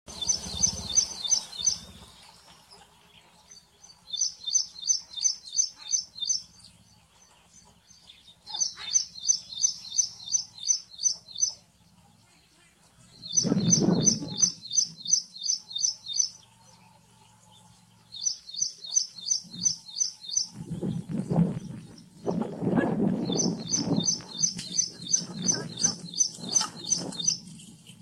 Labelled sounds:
Ashy Prinia (Prinia socialis)
- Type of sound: call
- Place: Santi, Patan, Gujarat, India
- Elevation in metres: 90
- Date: 2017-08-25 10:30
- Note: Ashy Prinia calling vigorously - perched on roadside electricity cables